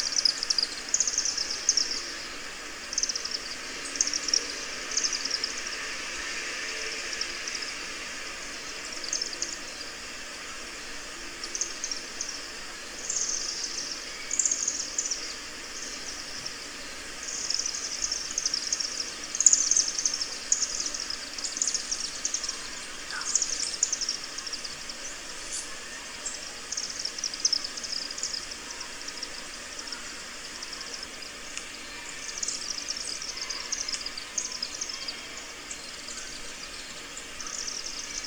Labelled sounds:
Chimney Swift (Chaetura pelagica)
- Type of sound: call